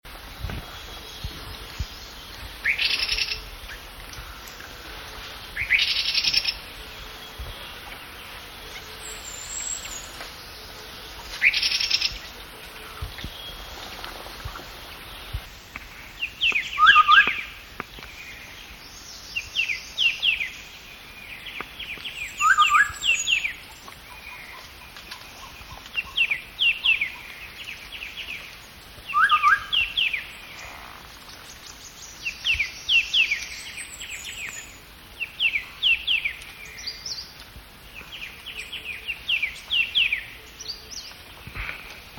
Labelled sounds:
Streak-breasted Scimitar Babbler (Pomatorhinus ruficollis)
- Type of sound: alarm call, call, song
- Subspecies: godwini
- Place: Lava, Darjeeling, West Bengal, India
- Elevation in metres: 700
- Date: 2003-04-15 11:30